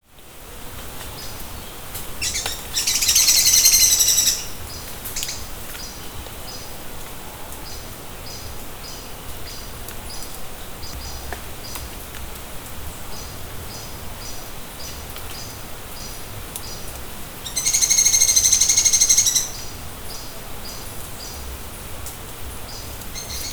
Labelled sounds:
Yellow-headed Manakin (Chloropipo flavicapilla)
- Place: Reserva Natural Montebonito, Colombia
- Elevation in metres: 1830
- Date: 2021-08-17 11:00